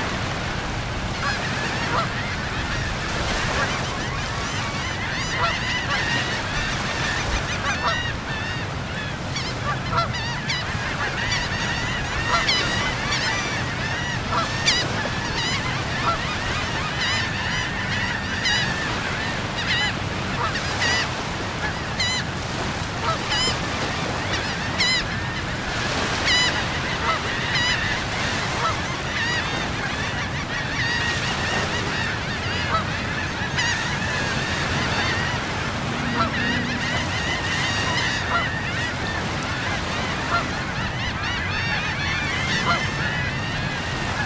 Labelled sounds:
Laughing Gull (Leucophaeus atricilla)
- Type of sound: call